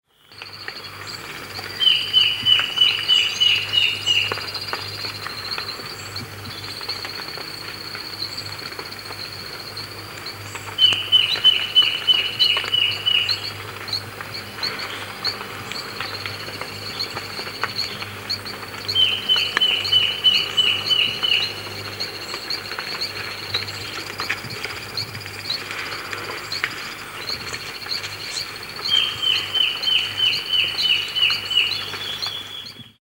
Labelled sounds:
Zeledon's Antbird (Percnostola zeledoni)
- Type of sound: song
- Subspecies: macrorhyncha
- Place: El Oro: Reserva Buenaventura 9 km WNW Piñas, Ecuador
- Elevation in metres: 900
- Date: 1995-12-08 07:15